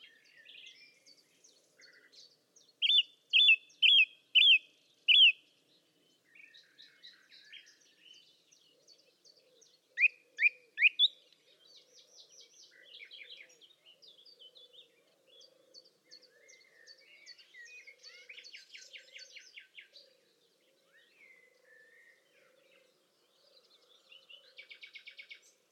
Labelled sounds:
Song Thrush (Turdus philomelos)
- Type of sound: song